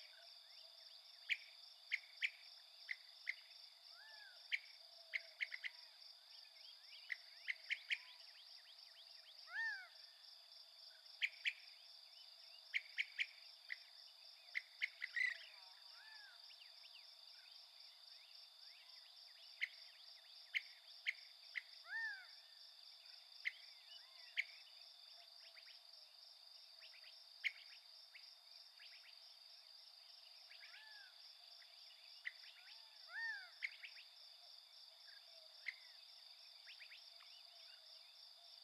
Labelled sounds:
Brown-crested Flycatcher (Myiarchus tyrannulus)
- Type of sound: call